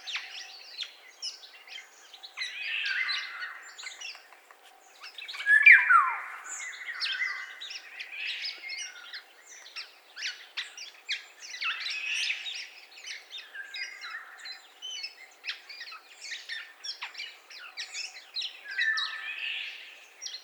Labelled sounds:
Eurasian Golden Oriole (Oriolus oriolus)